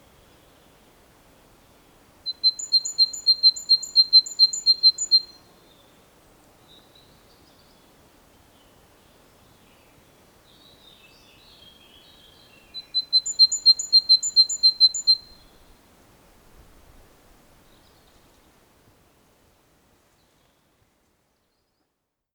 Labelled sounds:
Great Tit (Parus major)
- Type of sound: song